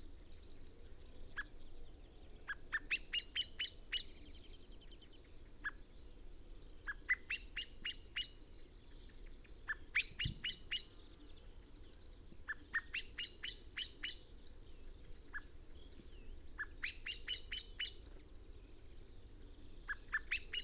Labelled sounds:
Common Blackbird (Turdus merula)